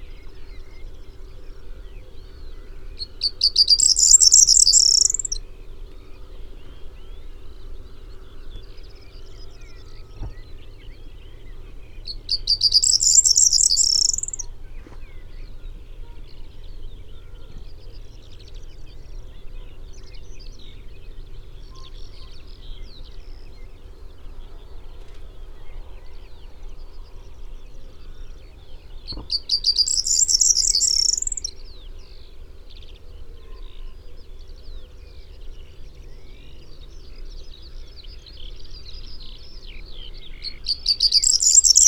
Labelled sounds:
Corn Bunting (Emberiza calandra)
- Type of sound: song